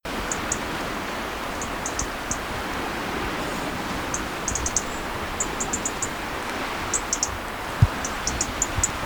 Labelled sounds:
European Robin (Erithacus rubecula)
- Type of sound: call
- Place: Gedser Odde, Gedser Point, most southern point of Scandinavia, Denmark
- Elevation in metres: 8
- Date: 2014-10-02 06:50